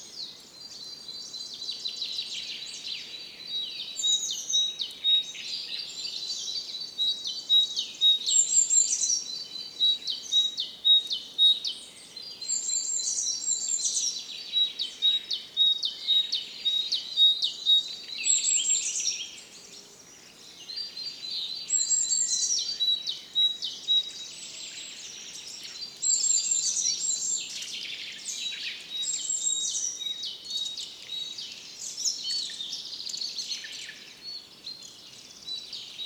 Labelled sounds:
Great Tit (Parus major)
- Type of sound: song